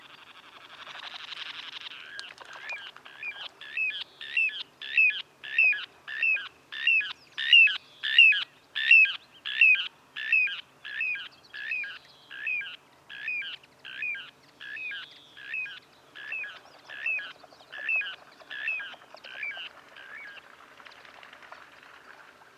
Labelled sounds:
Little Ringed Plover (Charadrius dubius)
- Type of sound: song
- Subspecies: curonicus
- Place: Rødbyhavn, Denmark
- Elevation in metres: 0
- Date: 2009-05-02 08:09